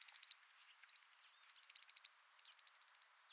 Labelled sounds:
Smith's Longspur (Calcarius pictus)
- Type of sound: call
- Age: adult
- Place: Roche Moutonnee, North Slope, Alaska, United States
- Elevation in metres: 800
- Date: 2020-05-28 08:00